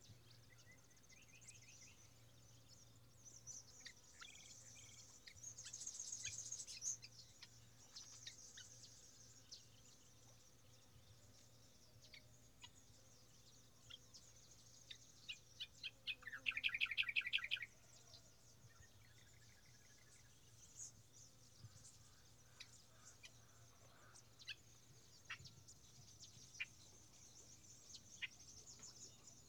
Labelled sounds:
Lesser Swamp Warbler (Acrocephalus gracilirostris)
- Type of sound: song